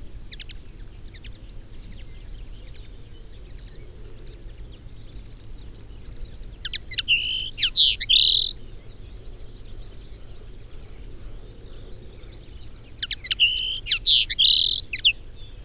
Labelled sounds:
Common Linnet (Linaria cannabina)
- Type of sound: song